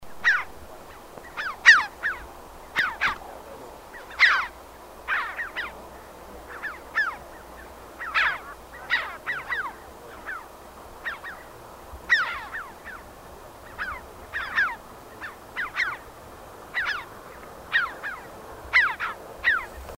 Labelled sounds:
Red-billed Chough (Pyrrhocorax pyrrhocorax)
- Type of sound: call
- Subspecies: himalayanus
- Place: Phobjika Valley, Wangdu Phodrang, Bhutan
- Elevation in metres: 2900
- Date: 2012-11-08 11:00
- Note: Several birds seen here